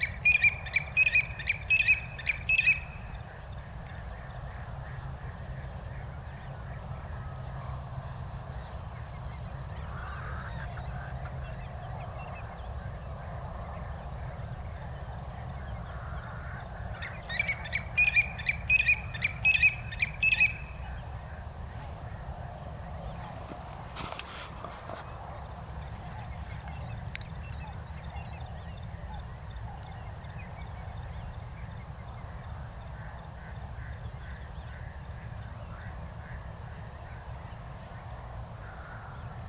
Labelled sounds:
Orange River Francolin (Scleroptila gutturalis)
- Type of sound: call